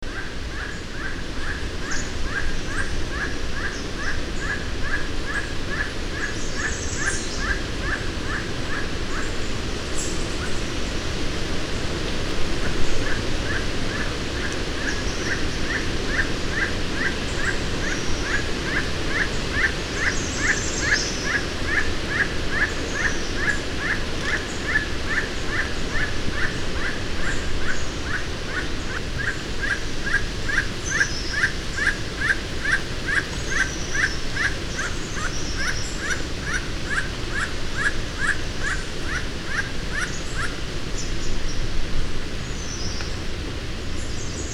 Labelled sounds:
Groove-billed Toucanet (Aulacorhynchus sulcatus)
- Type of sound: song
- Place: Pico Guacamayo trail, Parque Nacional Henri Pittier, Venezuela
- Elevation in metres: 1700
- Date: 2009-02-09 10:00